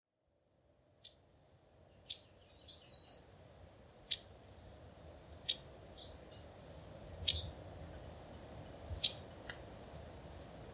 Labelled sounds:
Black-goggled Tanager (Trichothraupis melanops)
- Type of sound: call
- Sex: male
- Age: adult
- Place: Sitio Piraquara, São Lourenço da Serra, São Paulo, Brazil
- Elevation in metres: 850
- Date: 2020-08-08 08:08